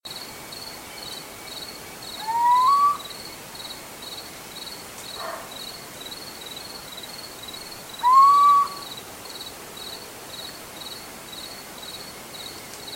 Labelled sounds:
Little Owl (Athene noctua)
- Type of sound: call
- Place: Arrondissement de Châtellerault (near Mondion), Vienne, Nouvelle-Aquitaine, France
- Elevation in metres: 100
- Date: 2020-04-26 22:30